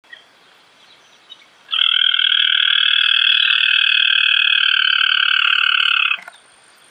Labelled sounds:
Rufous-faced Crake (Laterallus xenopterus)
- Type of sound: song
- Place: Cristalina, Goiás, Brazil
- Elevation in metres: 1200
- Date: 2018-01-27 11:12